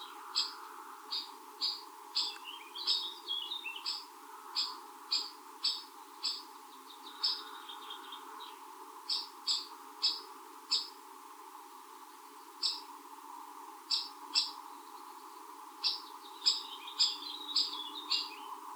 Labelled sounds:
Great Spotted Woodpecker (Dendrocopos major)
- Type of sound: alarm call